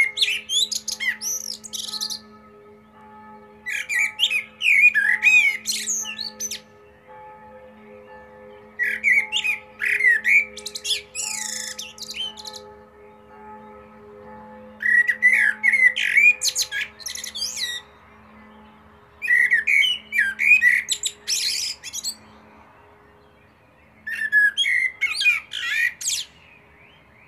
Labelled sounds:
Common Blackbird (Turdus merula)
- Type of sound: song